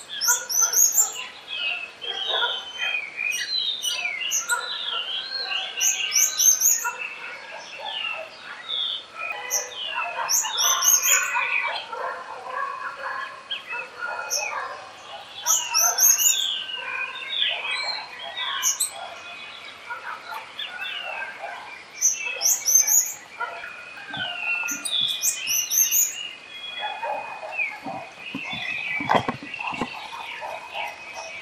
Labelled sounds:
Crowned Slaty Flycatcher (Griseotyrannus aurantioatrocristatus)
- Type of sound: song